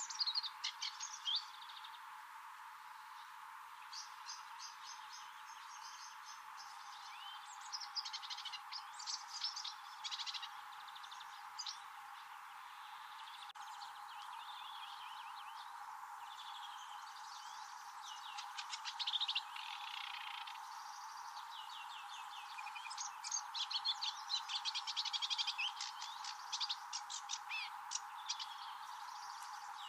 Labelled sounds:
Sedge Warbler (Acrocephalus schoenobaenus)
- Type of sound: song